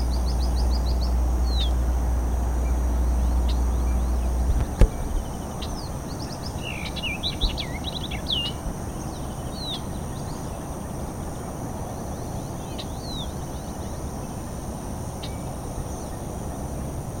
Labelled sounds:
Ochre Oriole (Icterus fuertesi)
- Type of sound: song